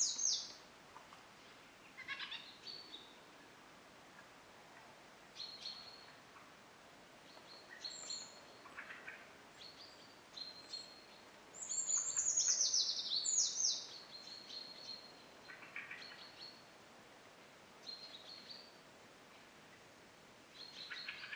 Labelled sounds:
Eurasian Treecreeper (Certhia familiaris)
- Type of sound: call